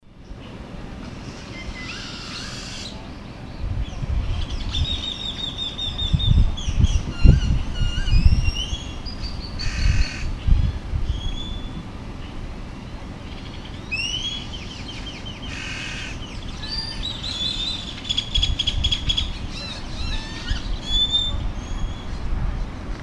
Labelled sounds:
Great-tailed Grackle (Quiscalus mexicanus)
- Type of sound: song
- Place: Turquoise Bay Resort, José Santos Guardiola, Bay Islands (Roatán Island), Honduras
- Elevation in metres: 20
- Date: 2014-06-12 07:30
- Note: Multiple birds present, plus many juveniles present, at dense ficus grove on hotel grounds; presumably a colony site